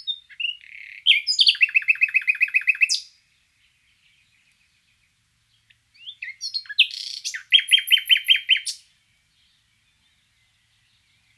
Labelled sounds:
Common Nightingale (Luscinia megarhynchos)
- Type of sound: song